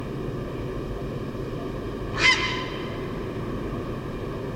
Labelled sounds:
Grey Heron (Ardea cinerea)
- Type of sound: nocturnal flight call
- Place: Plaça Vila VNG - Catalunya, Spain
- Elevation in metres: 20
- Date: 2021-02-19 01:06